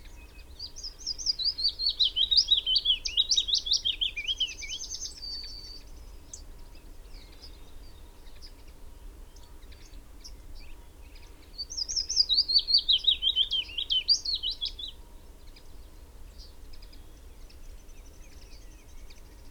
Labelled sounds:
Willow Warbler (Phylloscopus trochilus)
- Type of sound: song